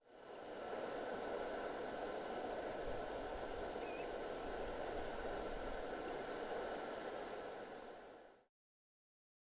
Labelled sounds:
Common Ringed Plover (Charadrius hiaticula)
- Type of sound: nocturnal flight call
- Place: Landsort, Nynäshamn Municipality, Stockholms län, Sweden
- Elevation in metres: 10
- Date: 2021-04-28 02:30